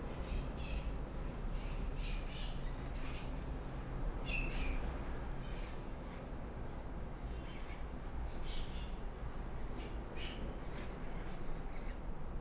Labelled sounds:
Mitred Parakeet (Psittacara mitratus)